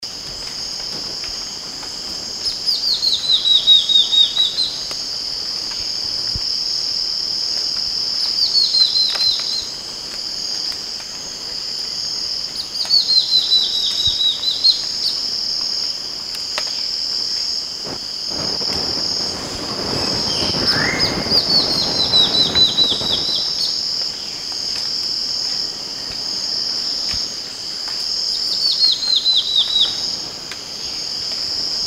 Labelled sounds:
Short-billed Leaftosser (Sclerurus rufigularis)
- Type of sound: song
- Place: San Lorenzo, Loreto, Peru
- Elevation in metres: 160
- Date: 2013-06-19 07:30